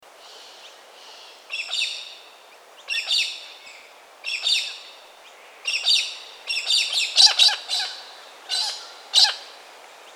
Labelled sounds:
Galah (Eolophus roseicapilla)
- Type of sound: flight call
- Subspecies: albiceps
- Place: Victoria; Hatta-Kulkyne National Park, N, Australia
- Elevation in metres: 50
- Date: 2015-10-20 09:38